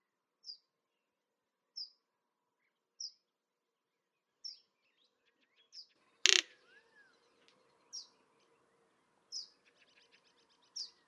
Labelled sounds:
Greater Roadrunner (Geococcyx californianus)
- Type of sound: bill rattle